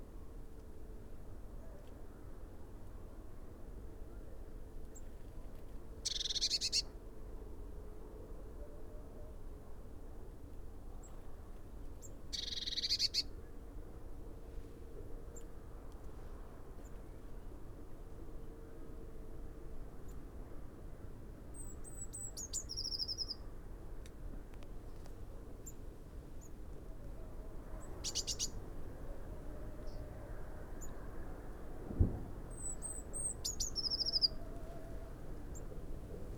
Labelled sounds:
Eurasian Blue Tit (Cyanistes caeruleus)
- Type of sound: call